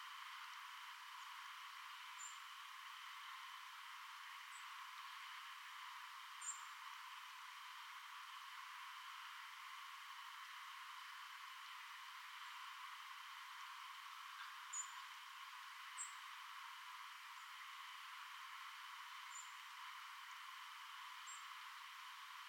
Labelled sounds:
European Robin (Erithacus rubecula)
- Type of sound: nocturnal flight call
- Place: Arrondissement de Compiègne (near Candor), Oise, Hauts-de-France, France
- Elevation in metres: 70
- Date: 2022-09-12 02:45